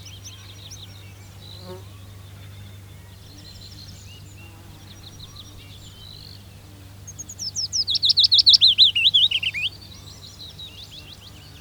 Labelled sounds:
Willow Warbler (Phylloscopus trochilus)
- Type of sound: song